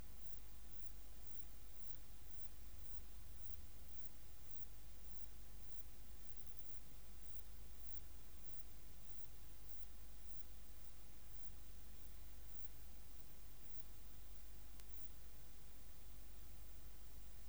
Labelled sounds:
Orbelicos Bright Bush-cricket (Poecilimon orbelicus)
- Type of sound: calling song
- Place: Kavalla, Pangaion-Geb., Greece
- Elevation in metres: 1900
- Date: 1982-08-05